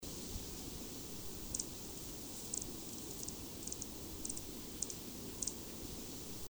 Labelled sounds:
Glittering-throated Emerald (Chionomesa fimbriata)
- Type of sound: flight call
- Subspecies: tephrocephala
- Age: adult
- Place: Lagoa Vermelha, Saquarema, RJ, Brazil
- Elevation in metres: 0
- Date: 2019-11-02 10:17